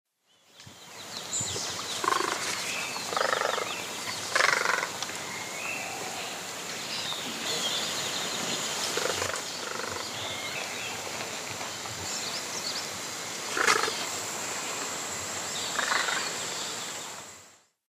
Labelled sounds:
Agami Heron (Agamia agami)
- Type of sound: call, calls
- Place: Orange Walk: 'Chan Chich Lodge', Gallon Jug, Belize
- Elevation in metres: 100